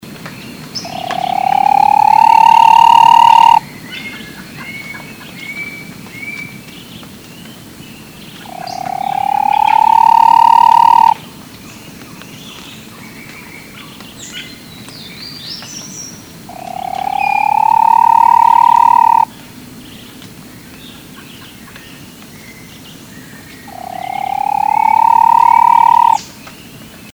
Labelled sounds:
White-breasted Tapaculo (Eleoscytalopus indigoticus)
- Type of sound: song
- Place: Fazenda Família Pinto, Praia de Boracéia, Bertioga, São Paulo, Brazil
- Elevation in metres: 8